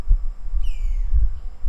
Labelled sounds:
Grey-lined Hawk (Buteo nitidus)
- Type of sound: call
- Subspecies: nitidus
- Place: Isla Santay, Guayas, Ecuador
- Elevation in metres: 10
- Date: 2016-07-18 08:30